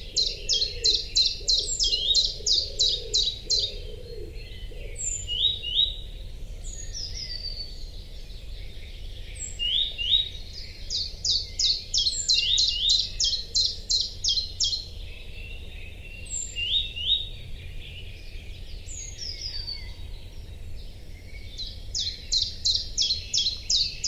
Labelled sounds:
Common Chiffchaff (Phylloscopus collybita)
- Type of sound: song